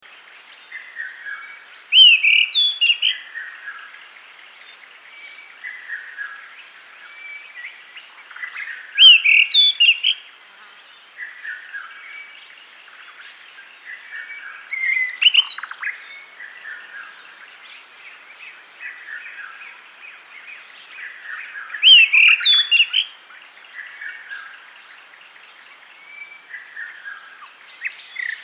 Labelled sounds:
Kurrichane Thrush (Turdus libonyana)
- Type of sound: song
- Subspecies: peripheris
- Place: Bonamanzi Game Park, KwaZulu-Natal, South Africa
- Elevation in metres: 70
- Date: 2019-11-08 05:02